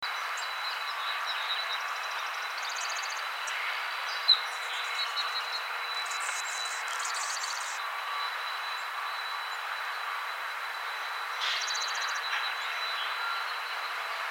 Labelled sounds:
Anna's Hummingbird (Calypte anna)
- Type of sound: call, song, dispaly flight with song and booms
- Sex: male
- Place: Willamette Bluff, North Portland, Multnomah County, Oregon, United States
- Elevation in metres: 50
- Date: 2019-04-03 12:10